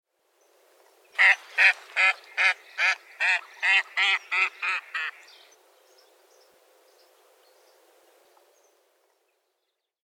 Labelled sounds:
Gadwall (Mareca strepera)
- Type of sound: alarm call
- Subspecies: strepera
- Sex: female
- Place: Buytenpark dgp, Zoetermeer, ZH, Netherlands
- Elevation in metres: -5
- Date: 2014-03-13 11:05